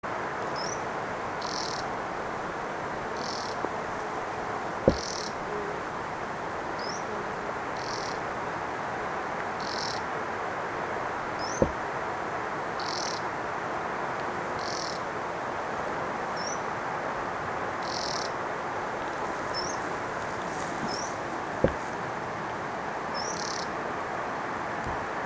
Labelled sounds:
Taiga Flycatcher (Ficedula albicilla)
- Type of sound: alarm call
- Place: Momskiy Natsional'nyy Ulus, Sakha Republic, Russian Federation
- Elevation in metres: 340
- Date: 2021-07-08 07:00